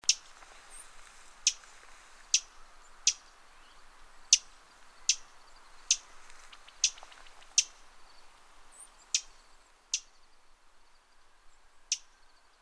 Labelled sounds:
Sooty Fox Sparrow (Passerella unalaschcensis)
- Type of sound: call
- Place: Pedder Bay, Metchosin, Vancouver Island, BC, Canada
- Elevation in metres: 10
- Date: 2012-09-22 06:48